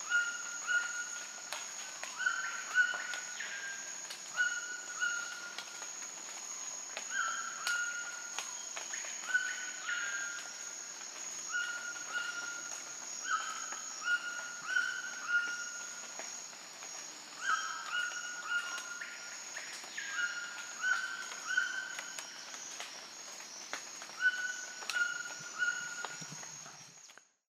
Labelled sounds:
White-throated Toucan (Ramphastos tucanus)
- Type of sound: song